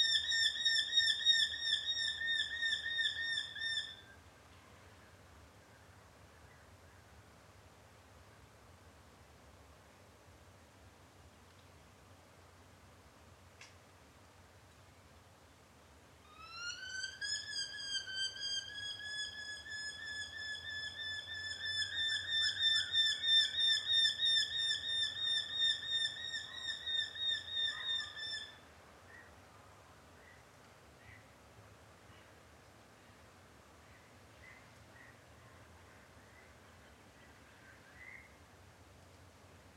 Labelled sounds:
Eurasian Hobby (Falco subbuteo)